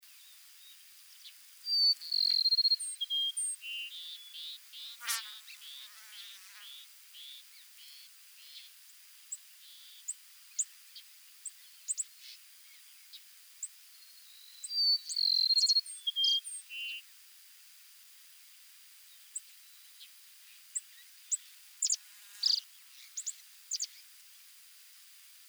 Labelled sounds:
Cassin's Sparrow (Peucaea cassinii)
- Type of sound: song
- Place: San Simon Cienega, Cochise County, Arizona, United States
- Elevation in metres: 1300
- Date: 2009-08-08 08:26
- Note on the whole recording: this cut also filed under Botteri's; Individual No 2, 2nd cut